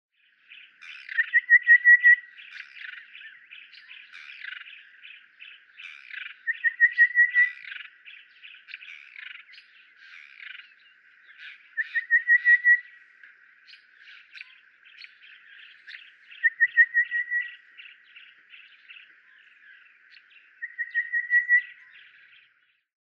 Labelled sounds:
Orange-breasted Bushshrike (Chlorophoneus sulfureopectus)
- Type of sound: song
- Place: Letaba area, Kruger National Park, Limpopo, South Africa
- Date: 2013-02-10 09:00